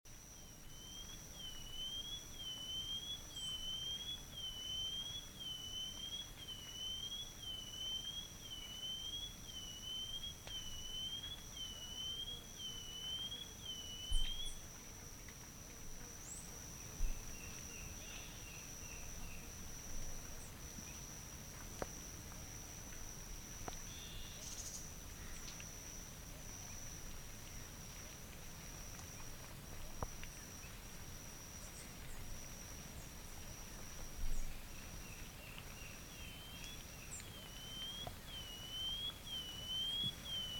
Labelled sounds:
Banded Antbird (Dichrozona cincta)
- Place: PNN Chiribiquete, río Mesay Puerto abeja, Colombia
- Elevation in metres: 350
- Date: 1999-01-06